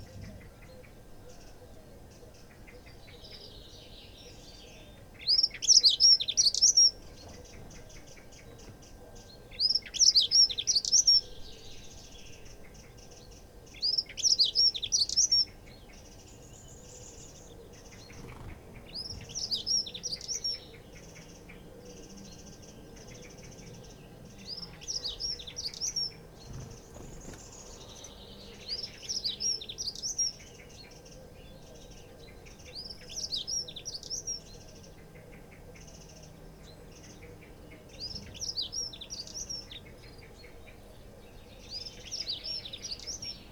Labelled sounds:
Dunnock (Prunella modularis)